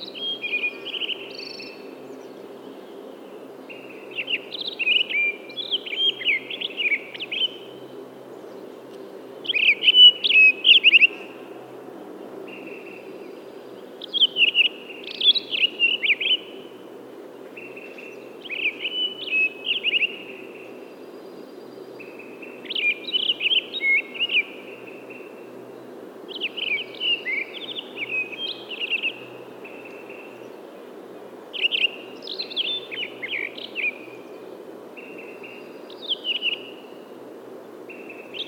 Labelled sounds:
Townsend's Solitaire (Myadestes townsendi)